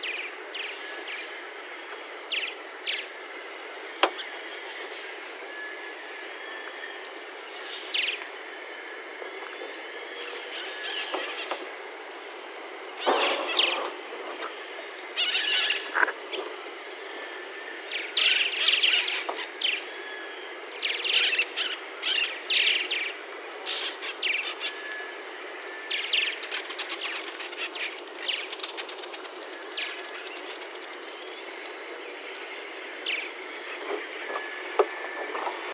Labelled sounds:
Grey-breasted Martin (Progne chalybea)
- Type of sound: call